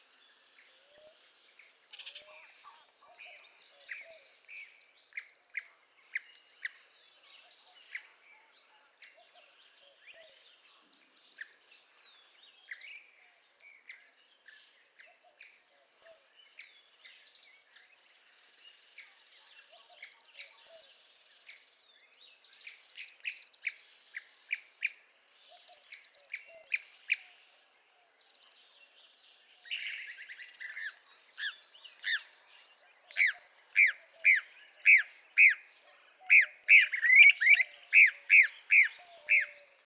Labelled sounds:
Brown-crested Flycatcher (Myiarchus tyrannulus)
- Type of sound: call